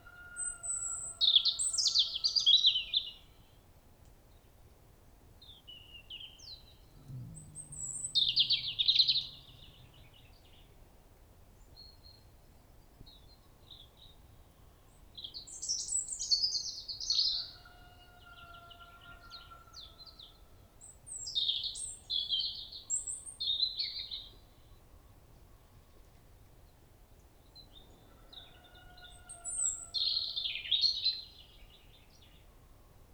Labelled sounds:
European Robin (Erithacus rubecula)
- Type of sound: song